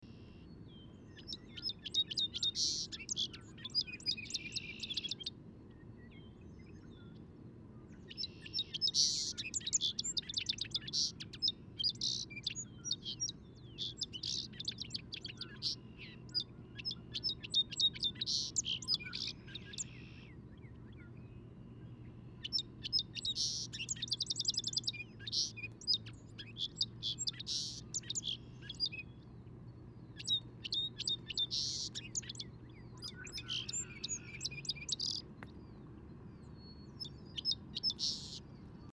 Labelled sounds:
Song Sparrow (Melospiza melodia)
- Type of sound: song
- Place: Tunica, Tunica County, Mississippi, United States
- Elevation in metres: 60
- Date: 2016-03-12 10:30
- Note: Bird singing on ditch line. Perched prominently in low growing tree